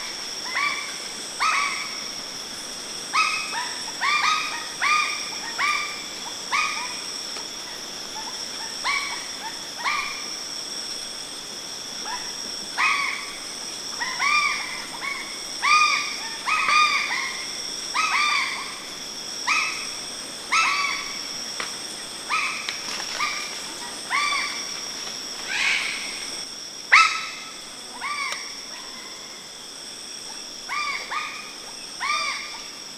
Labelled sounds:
Grey Crow (Corvus tristis)